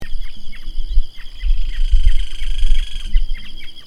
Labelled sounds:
Golden-olive Woodpecker (Colaptes rubiginosus)
- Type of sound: song
- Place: Andes, Heliconia, Antioquia, Colombia
- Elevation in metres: 1900
- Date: 2017-07-02 06:00
- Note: Third cut of the individual on XC494284